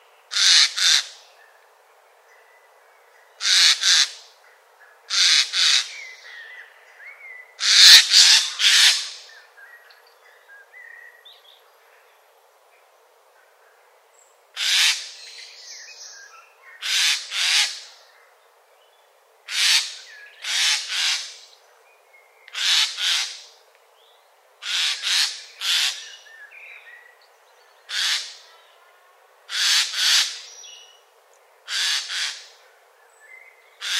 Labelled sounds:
Eurasian Jay (Garrulus glandarius)